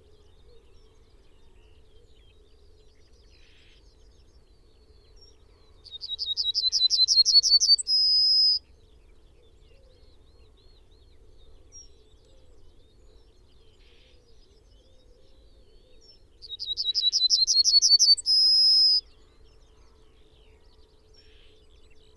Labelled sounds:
Yellowhammer (Emberiza citrinella)
- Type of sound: song